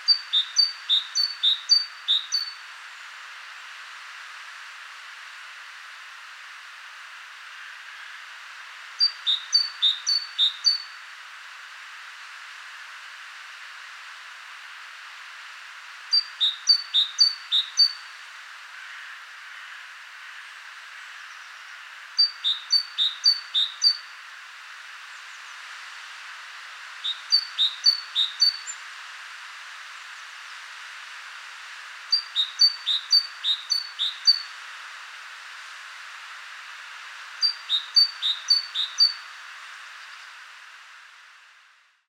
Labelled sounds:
Great Tit (Parus major)
- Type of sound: song